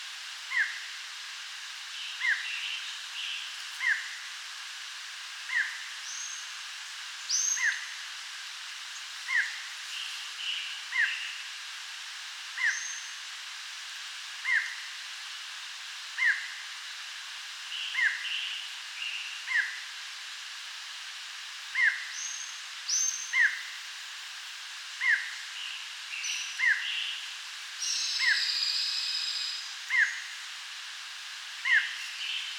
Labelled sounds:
Barred Forest Falcon (Micrastur ruficollis)
- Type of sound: song
- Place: track to peak nr Quetzal camp, El Triunfo, Mexico
- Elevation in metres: 2300
- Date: 2022-03-22 09:00